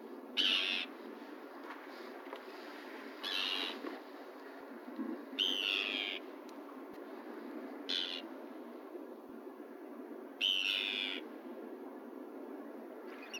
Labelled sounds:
Arctic Tern (Sterna paradisaea)
- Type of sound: call